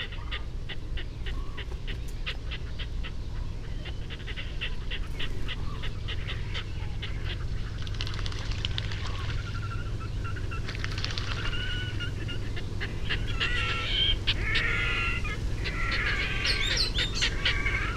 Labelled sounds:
Red-necked Grebe (Podiceps grisegena)